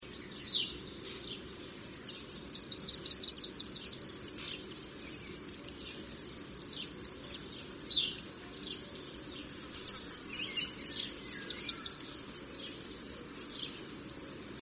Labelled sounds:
Common Sandpiper (Actitis hypoleucos)
- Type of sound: flight call
- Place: Torres de Segre, Segrià, Catalunya, Spain
- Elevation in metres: 120
- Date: 2021-08-12 10:30